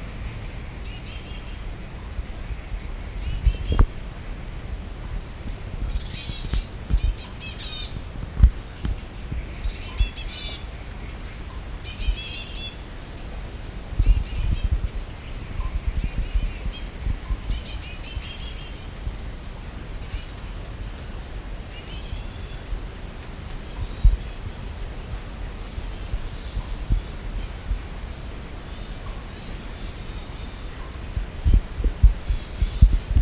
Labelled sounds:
White-bellied Erpornis (Erpornis zantholeuca)
- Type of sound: call